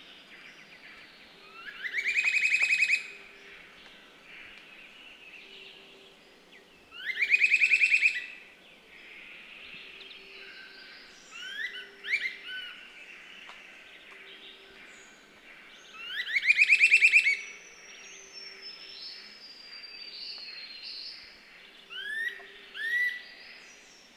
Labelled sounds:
Grey-hooded Attila (Attila rufus)
- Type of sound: song